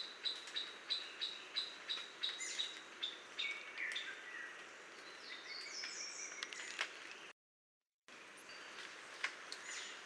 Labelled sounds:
Plain-winged Woodcreeper (Dendrocincla turdina)
- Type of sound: song